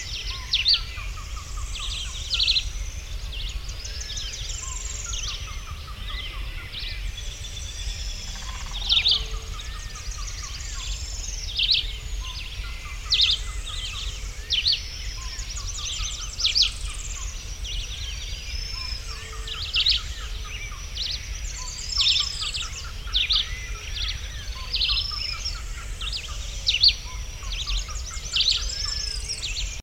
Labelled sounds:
Chivi Vireo (Vireo chivi)
- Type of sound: song